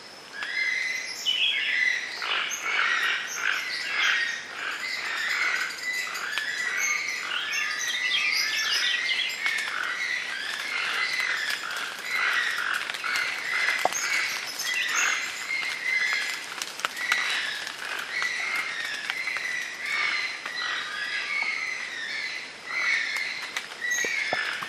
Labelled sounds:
Channel-billed Toucan (Ramphastos vitellinus)